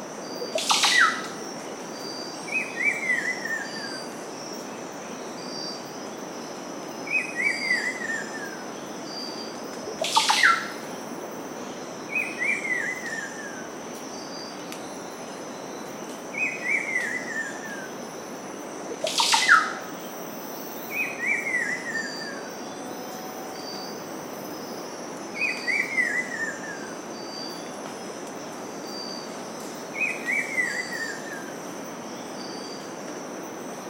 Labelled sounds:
Russet-backed Oropendola (Psarocolius angustifrons)
- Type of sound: song